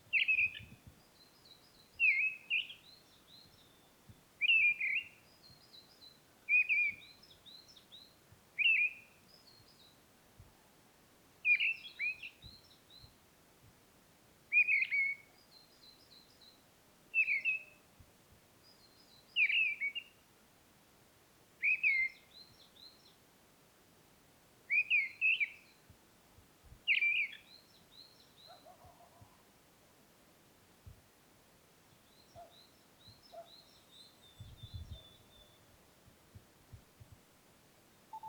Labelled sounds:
Mistle Thrush (Turdus viscivorus)
- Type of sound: song